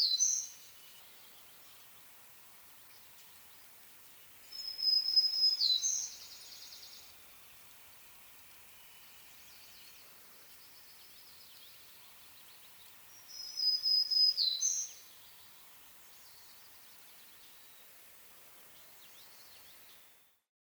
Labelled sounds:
Black-throated Green Warbler (Setophaga virens)
- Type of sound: song